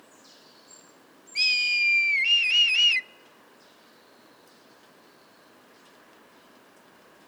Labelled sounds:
Red Kite (Milvus milvus)
- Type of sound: song
- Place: Galez, Hautes-Pyrénées, Occitanie, Barran, France
- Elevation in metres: 460
- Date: 2024-03-03 18:00